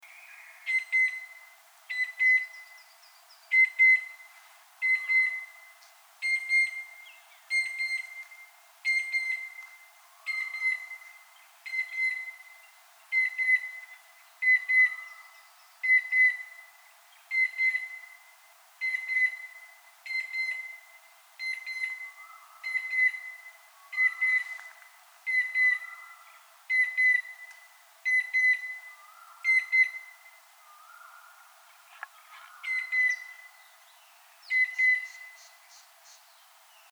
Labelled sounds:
Chestnut-winged Cuckoo (Clamator coromandus)
- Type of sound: song
- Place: near Dongzhai Nature Reserve, Henan Province, China
- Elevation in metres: 120
- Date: 2012-06-01 13:30